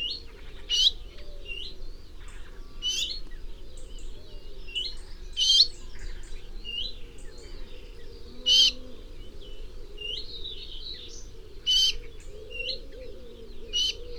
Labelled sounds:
Willow Warbler (Phylloscopus trochilus)
- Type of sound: call